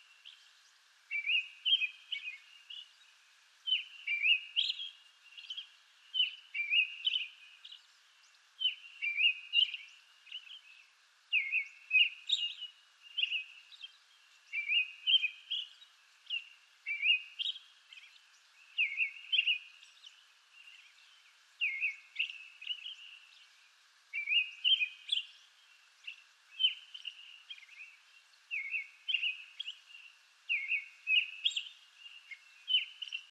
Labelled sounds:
American Robin (Turdus migratorius)
- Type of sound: song